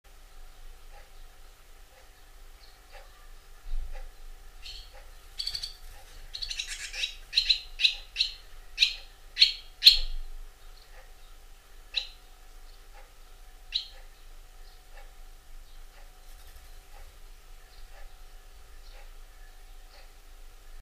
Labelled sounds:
Barn Swallow (Hirundo rustica)
- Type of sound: call, flight call, song
- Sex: female, male
- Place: chiclana, cádiz, andalucía, Spain
- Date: 2017-03-20